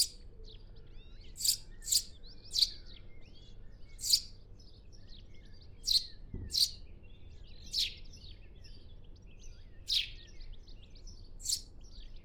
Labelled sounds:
Eurasian Tree Sparrow (Passer montanus)
- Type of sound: call